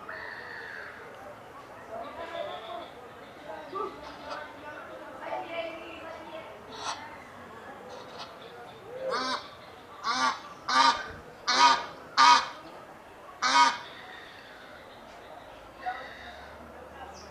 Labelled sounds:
Egyptian Goose (Alopochen aegyptiaca)
- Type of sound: call